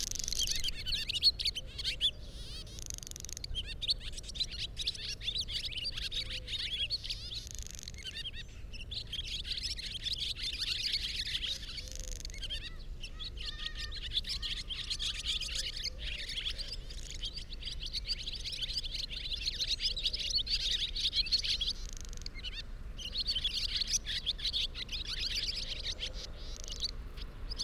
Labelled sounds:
Barn Swallow (Hirundo rustica)
- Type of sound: call, song
- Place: Ryedale District (near Helperthorpe), North Yorkshire, England, United Kingdom
- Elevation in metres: 80
- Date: 2016-09-13 08:16